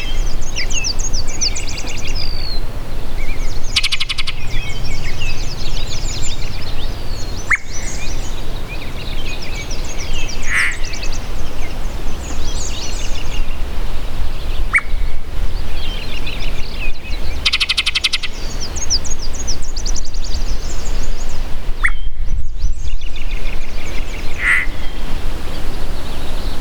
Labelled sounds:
Yellow-breasted Chat (Icteria virens)